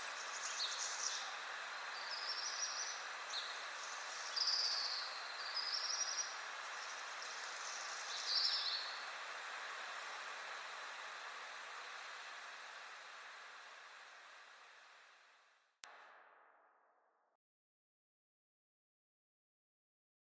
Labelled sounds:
Black Redstart (Phoenicurus ochruros)
- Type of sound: song